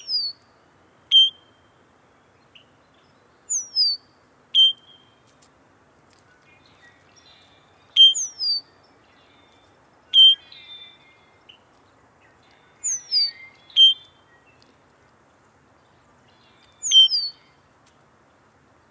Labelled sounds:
Red-winged Blackbird (Agelaius phoeniceus)